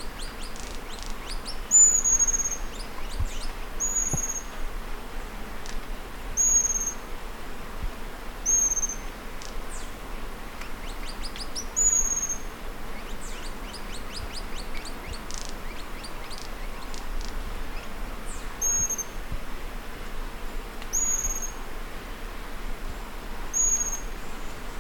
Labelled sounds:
Bronze-olive Pygmy Tyrant (Pseudotriccus pelzelni)